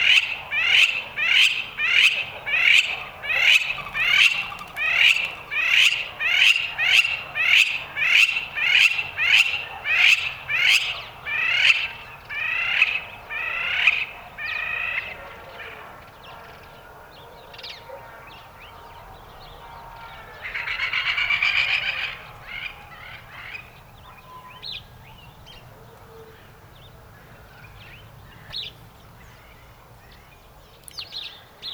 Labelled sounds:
Crowned Lapwing (Vanellus coronatus)